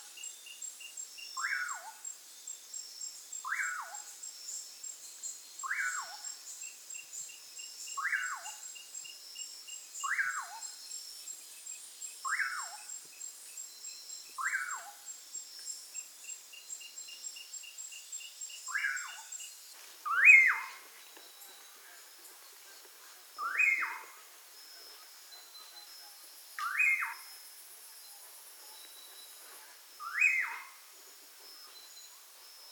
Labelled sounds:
Pauraque (Nyctidromus albicollis)
- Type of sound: song